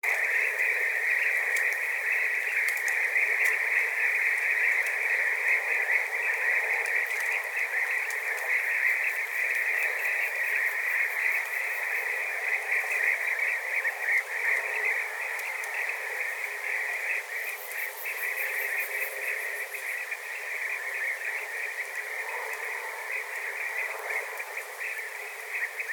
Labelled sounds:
European Bee-eater (Merops apiaster)
- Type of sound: flight call
- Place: Novokhopyorsky District, Voronezhskaya oblast, Russian Federation
- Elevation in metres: 80
- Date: 2014-08-25 20:00
- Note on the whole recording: 200 Birds